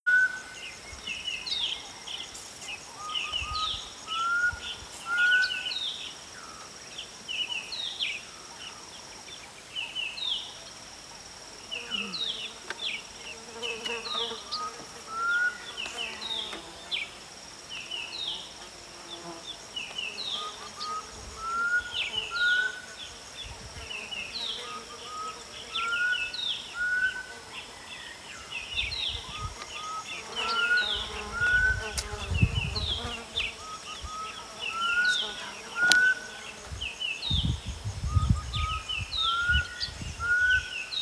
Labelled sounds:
Black Cuckoo (Cuculus clamosus)
- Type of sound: song
- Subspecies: clamosus
- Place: Ndawe escarpment, Tsavo West National Park, Taita-Taveta County, Kenya
- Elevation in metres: 700
- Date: 2022-11-20 18:10
- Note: Bird calling in thorn woodland at foot of the Ndawe escarpment. Recording amplified using Audacity